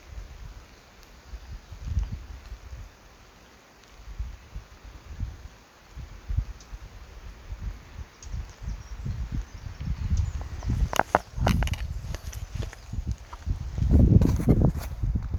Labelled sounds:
Dusky Warbler (Phylloscopus fuscatus)
- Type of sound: call